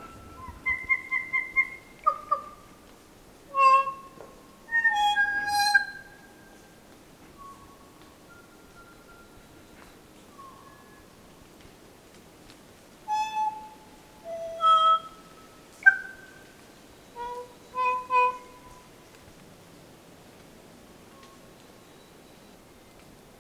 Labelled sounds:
North Island Kokako (Callaeas wilsoni)